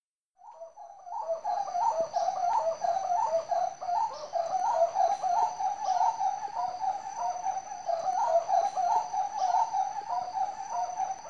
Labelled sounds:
Marbled Wood Quail (Odontophorus gujanensis)
- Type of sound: song
- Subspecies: castigatus
- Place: Puntarenas Province, Costa Rica
- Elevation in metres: 1200
- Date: 2016-01-10 15:30